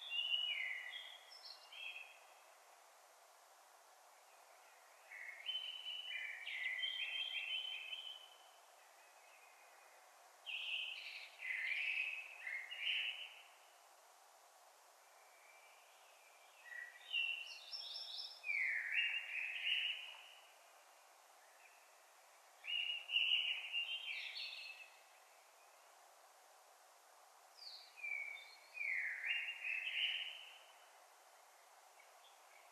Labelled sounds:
Chinese Blackbird (Turdus mandarinus)